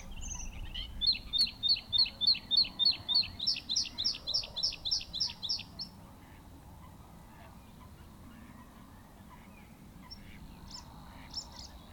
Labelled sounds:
Bluethroat (Luscinia svecica)
- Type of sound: song